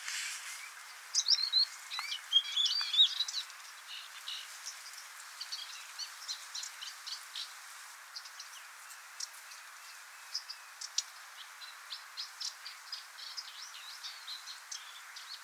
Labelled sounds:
Moustached Warbler (Acrocephalus melanopogon)
- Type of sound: song